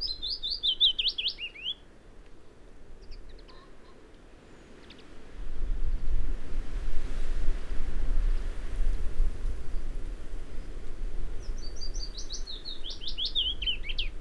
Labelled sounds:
Willow Warbler (Phylloscopus trochilus)
- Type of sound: song